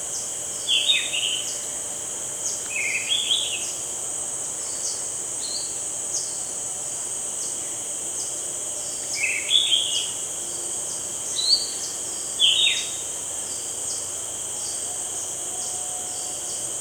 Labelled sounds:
Yellow-rumped Flycatcher (Ficedula zanthopygia)
- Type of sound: subsong
- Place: Pasir Ris Park, Singapore
- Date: 2022-03-27 12:09
- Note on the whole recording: Same individual as my recording 10 minutes apart